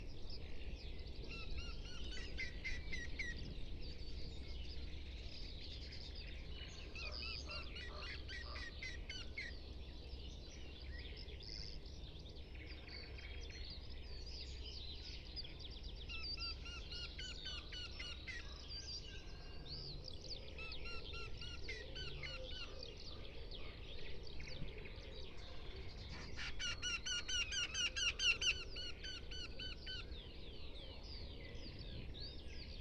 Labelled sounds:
Eurasian Wryneck (Jynx torquilla)
- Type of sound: song
- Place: Häcklebergsviken, Trögden, Uppsala län, Sweden
- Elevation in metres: 0
- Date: 2023-05-11 06:08
- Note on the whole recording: SNR 44dB(ISO/ITU)